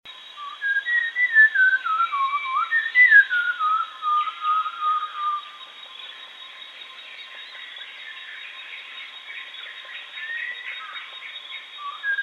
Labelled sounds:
Blue-shouldered Robin-Chat (Cossypha cyanocampter)
- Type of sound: song
- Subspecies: bartteloti
- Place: Zimmerman Plot, Kakamega Forest, Kenya
- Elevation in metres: 1600
- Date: 2018-11-23 07:32